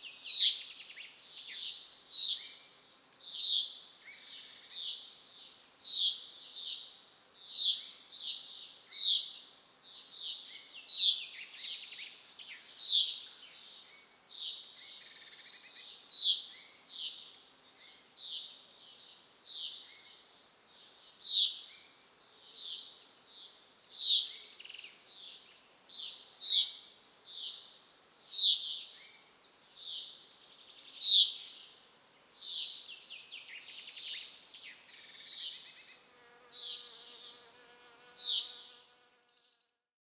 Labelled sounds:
Common Chaffinch (Fringilla coelebs)
- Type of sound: call